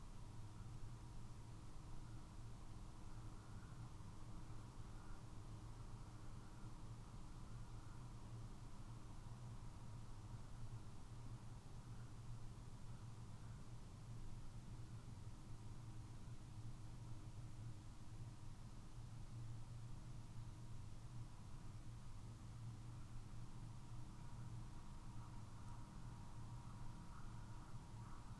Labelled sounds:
Tawny Owl (Strix aluco)
- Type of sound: call